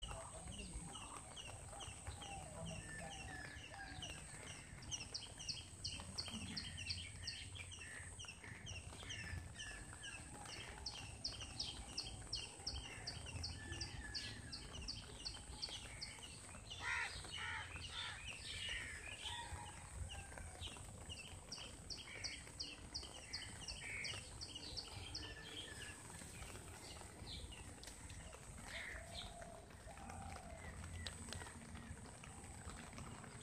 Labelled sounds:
Stork-billed Kingfisher (Pelargopsis capensis)
- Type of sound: song
- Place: IIT Guwahati Helipad (near Guwahati), Kamrup, Assam, India
- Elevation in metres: 60
- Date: 2019-04-07 10:00
- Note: This is a common bird found in the backwater area of kerala. Stork-billed kingfisher is a resident of the particular area of recording. Interestingly this song is heard more prominently during slight to thick raining. It was drizzling during the recording